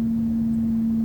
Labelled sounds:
Cirl Bunting (Emberiza cirlus)
- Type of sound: flight call, nocturnal flight call
- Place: Arrondissement de Carpentras (near Bédoin), Vaucluse, Provence-Alpes-Côte d'Azur, France
- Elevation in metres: 340
- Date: 2024-02-15 06:00